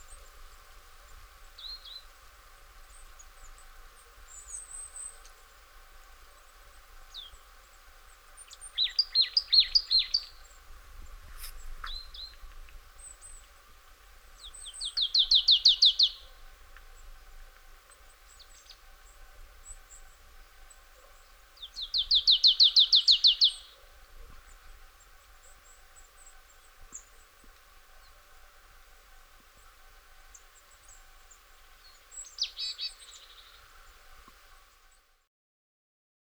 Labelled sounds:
Marsh Tit (Poecile palustris)
- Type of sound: song